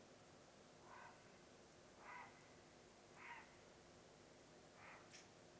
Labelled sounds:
Grey Heron (Ardea cinerea)
- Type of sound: flight call, nocturnal flight call, song
- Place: Wijk bij Duurstede, Utrecht, Netherlands
- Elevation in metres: 4
- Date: 2020-04-01 00:09